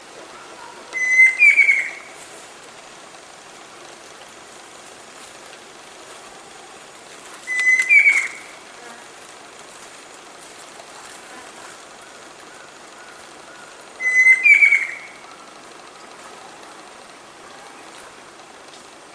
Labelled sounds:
Hook-billed Kingfisher (Melidora macrorrhina)
- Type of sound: song
- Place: Elevala River, Western Province, Papua New Guinea
- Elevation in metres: 45
- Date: 2008-08-28 16:40